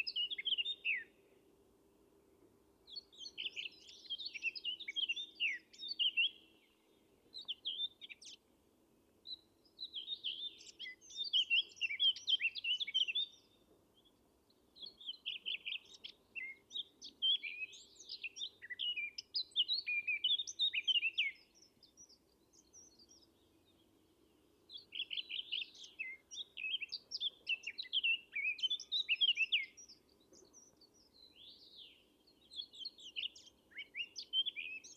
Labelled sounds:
Eurasian Blackcap (Sylvia atricapilla)
- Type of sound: song